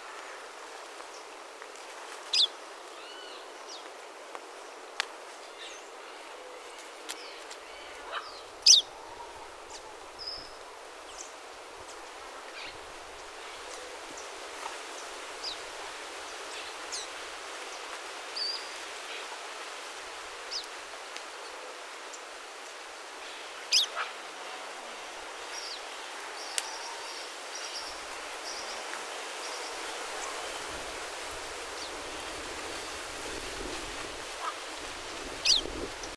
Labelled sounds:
Grey Seedeater (Sporophila intermedia)
- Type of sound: call